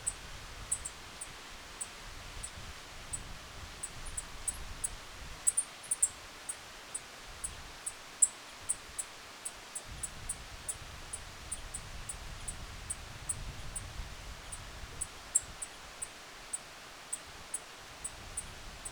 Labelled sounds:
Common Bush Tanager (Chlorospingus flavopectus)
- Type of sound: call